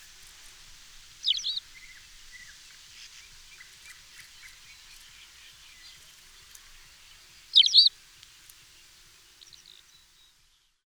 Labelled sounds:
Tawny Pipit (Anthus campestris)
- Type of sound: song